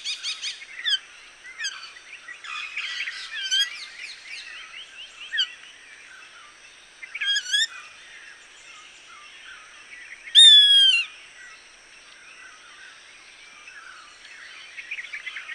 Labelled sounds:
Lesser Yellownape (Picus chlorolophus)
- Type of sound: call